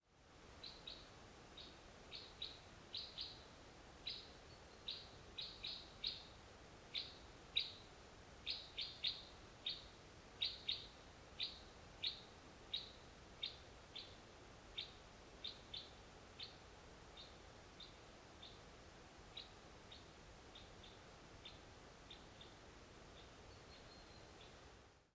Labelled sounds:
Red Crossbill (Loxia curvirostra)
- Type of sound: flight call
- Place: Överrödå, Umeå, Västerbottens län, Sweden
- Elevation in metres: 280
- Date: 2020-10-17 14:00